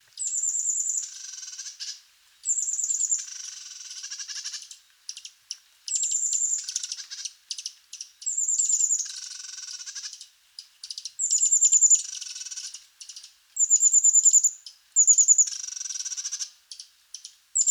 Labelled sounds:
Bridled Titmouse (Baeolophus wollweberi)
- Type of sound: call
- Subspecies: caliginosus
- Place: Santo Tomás Mazaltepec, San Andrés Zautla, Oaxaca, Mexico
- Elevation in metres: 1800
- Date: 2022-07-09 11:19